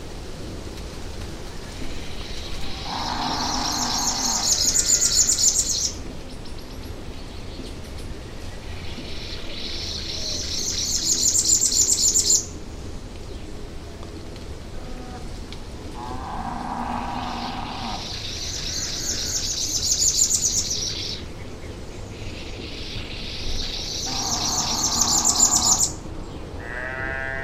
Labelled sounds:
Bananaquit (Coereba flaveola)
- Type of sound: song